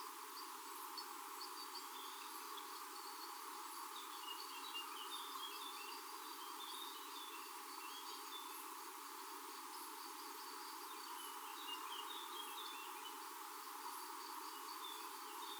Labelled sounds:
Common Blackbird (Turdus merula)